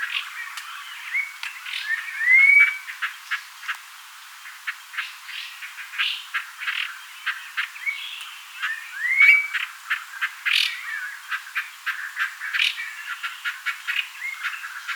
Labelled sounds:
Tanzanian Illadopsis (Illadopsis distans)